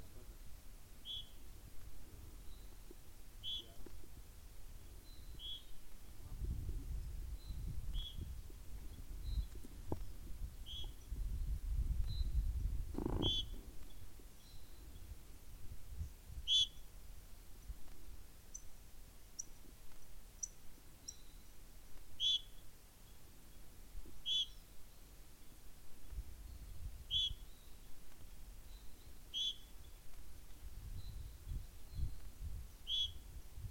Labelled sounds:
Scarlet-tufted Sunbird (Nectarinia johnstoni)
- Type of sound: call